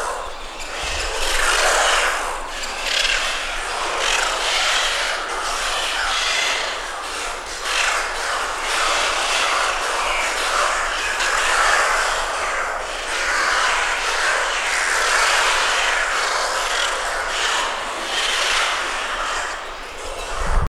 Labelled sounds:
Oilbird (Steatornis caripensis)
- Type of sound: call